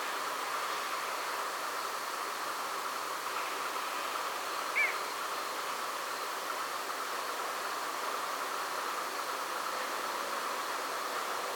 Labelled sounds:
Little Bittern (Ixobrychus minutus)
- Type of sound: nocturnal flight call
- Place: Premià de Mar, Spain
- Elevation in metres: 0
- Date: 2022-05-11 23:30